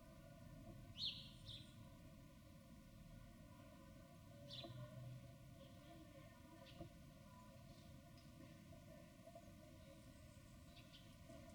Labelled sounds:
House Sparrow (Passer domesticus)